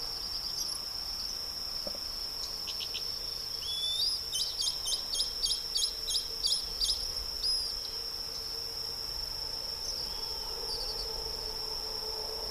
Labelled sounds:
Rusty-margined Flycatcher (Myiozetetes cayanensis)
- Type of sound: song
- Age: adult
- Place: Paranacity, State of Paraná, Brazil
- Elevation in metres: 320
- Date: 2023-01-23 06:48